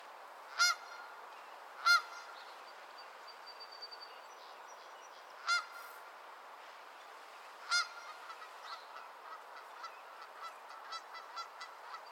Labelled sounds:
Canada Goose (Branta canadensis)
- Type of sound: call, flight call
- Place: Hoboken, Hudson County, New Jersey, United States
- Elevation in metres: 0
- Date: 2017-04-28 15:30
- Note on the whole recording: abandoned urban lot on shore of hudso river